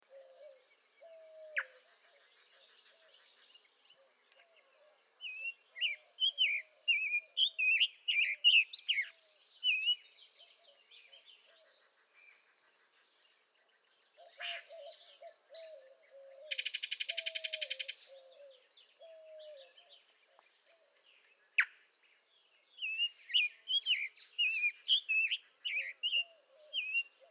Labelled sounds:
Yellow-breasted Chat (Icteria virens)
- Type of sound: song
- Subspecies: auricollis
- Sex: male
- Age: adult
- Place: Silver Creek, Perilla Mountains, Cochise County, Arizona, United States
- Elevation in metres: 1300
- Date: 2022-07-25 08:05
- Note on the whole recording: singing from 10 m up, exposed branch; departed for farther away at the end